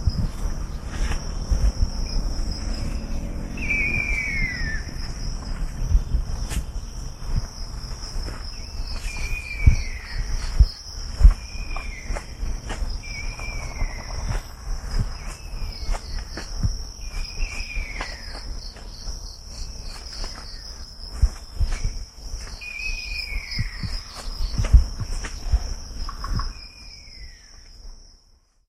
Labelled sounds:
Great Eared Nightjar (Lyncornis macrotis)
- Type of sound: song